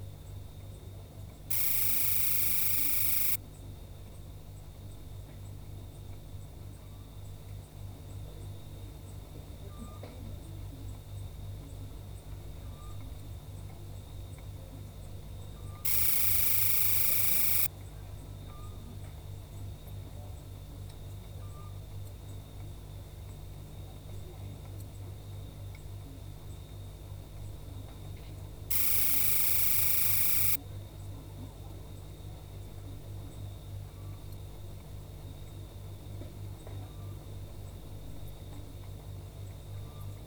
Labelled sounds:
Ferdinand's Bush-cricket (Rhacocleis ferdinandi)
- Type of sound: calling song
- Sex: male
- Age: adult
- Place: Aitolia-Akarnania (Central Greece), near Plakoti (21° 9' E, 39° 0' N), coll. K.-G. Heller, M. Heller, M. Volleth, location: loc_HEL03021, Greece
- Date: 2003-08-07 23:55
- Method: studio recording
- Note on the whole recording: original filename: PTFE0302.wav